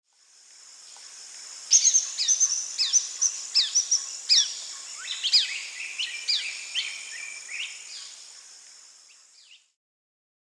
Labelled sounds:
Grey-rumped Treeswift (Hemiprocne longipennis)
- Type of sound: flight call
- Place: Malua Forest Reserve, Sabah, Borneo, Malaysia
- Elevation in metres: 240